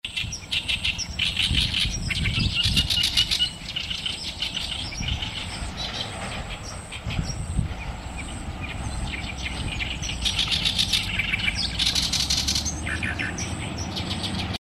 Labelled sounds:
Oriental Reed Warbler (Acrocephalus orientalis)
- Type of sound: song
- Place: Wafangdian, Liaoning, China
- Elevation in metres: 20
- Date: 2012-06-17 11:00